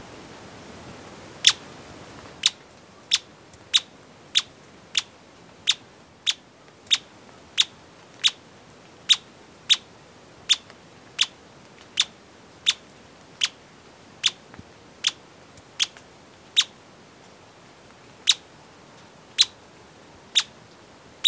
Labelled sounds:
Violet-throated Starfrontlet (Coeligena violifer)
- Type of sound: alarm call, call
- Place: Cresta San Lorenzo, Amazonas, Peru
- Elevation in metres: 3100
- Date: 2013-08-11 09:00